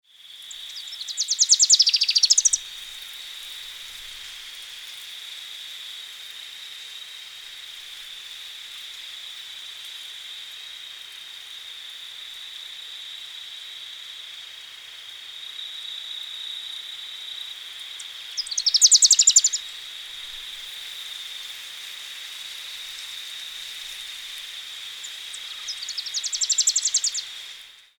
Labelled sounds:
Variable Sunbird (Cinnyris venustus)
- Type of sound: song
- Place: Mutinondo Wilderness area, Northern Province, Zambia
- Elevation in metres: 1500
- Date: 2020-05-17